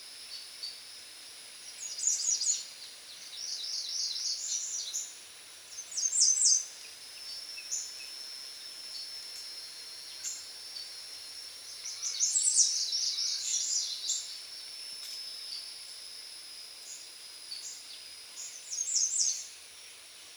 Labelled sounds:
American Redstart (Setophaga ruticilla)
- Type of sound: song